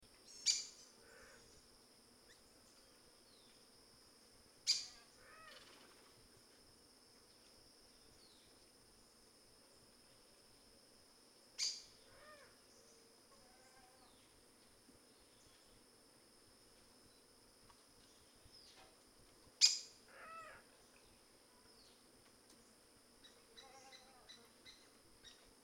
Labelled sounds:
Squirrel Cuckoo (Piaya cayana)
- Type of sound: call
- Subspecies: mexicana
- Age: adult
- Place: Rancho Tierra Colorada, Mexico
- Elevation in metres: 800
- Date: 2021-11-17 14:30